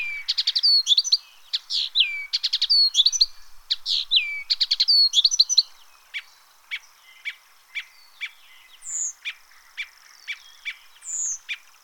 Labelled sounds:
Blyth's Reed Warbler (Acrocephalus dumetorum)